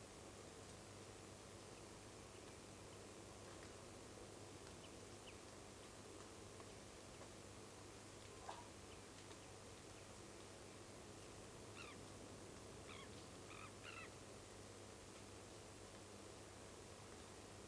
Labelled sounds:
Sandwich Tern (Thalasseus sandvicensis)